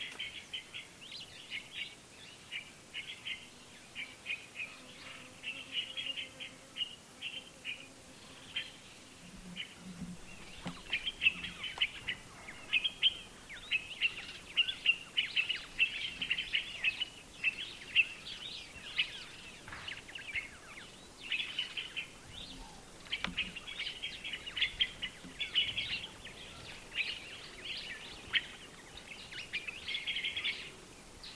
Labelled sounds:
Cape Bulbul (Pycnonotus capensis)
- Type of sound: call